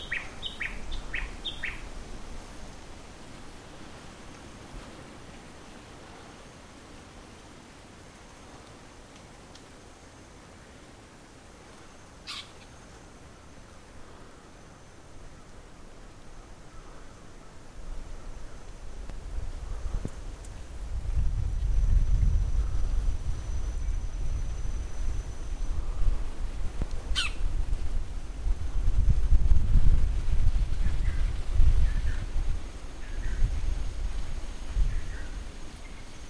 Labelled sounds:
Kikau (Foulehaio procerior)
- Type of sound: call